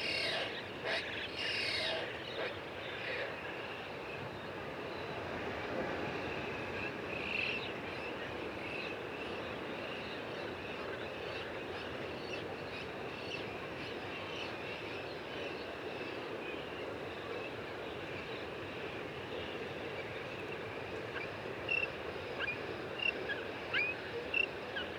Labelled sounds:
Cassin's Auklet (Ptychoramphus aleuticus)
- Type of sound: song